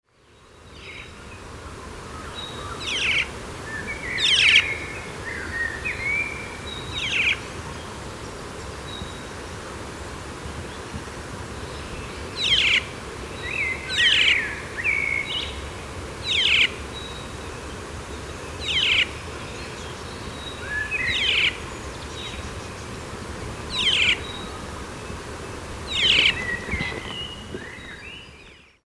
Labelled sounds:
Black-faced Cuckooshrike (Coracina novaehollandiae)
- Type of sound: call
- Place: Latrobe, Latrobe Council, Tasmania, Australia
- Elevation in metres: 10
- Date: 2019-10-16 09:30